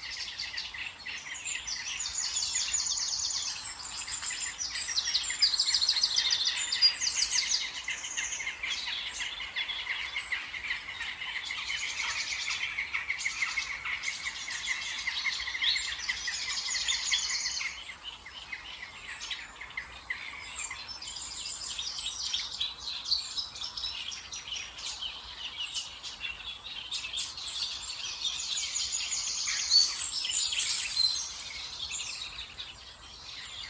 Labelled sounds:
Marsh Warbler (Acrocephalus palustris)